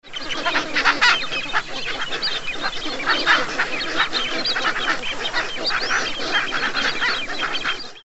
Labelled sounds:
Ruddy-headed Goose (Chloephaga rubidiceps)
- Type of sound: song
- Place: San Cayetano, Buenos Aires, Argentina
- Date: 2006-07-20